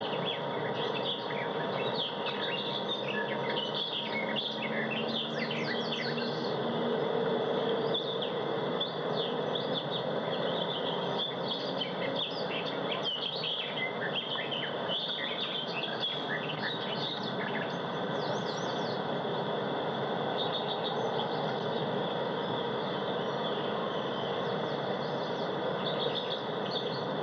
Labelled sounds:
Garden Warbler (Sylvia borin)
- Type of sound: song
- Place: Cheboksary, Russian Federation
- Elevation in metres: 140
- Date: 1991-06-15
- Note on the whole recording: Old record on Cassette Player